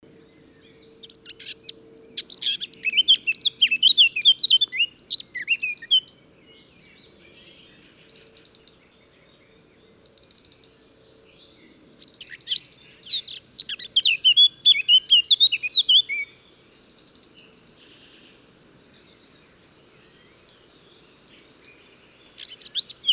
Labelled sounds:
Eurasian Blackcap (Sylvia atricapilla)
- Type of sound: song
- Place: El Baix Llobregat (near Abrera), Barcelona, Catalunya, Spain
- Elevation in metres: 90
- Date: 2018-06-16 09:30